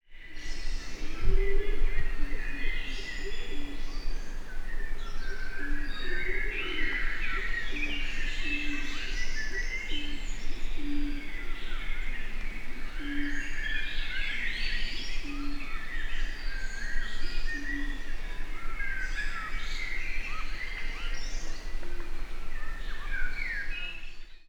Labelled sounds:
Laurel Pigeon (Columba junoniae)
- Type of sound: song
- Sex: male
- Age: adult
- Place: Cubo la Galga B (near Llano Molino), Santa Cruz de Tenerife, Canarias, Spain
- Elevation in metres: 340
- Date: 2022-04-20 15:00
- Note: Pigeons singing in the ravines of laurel forest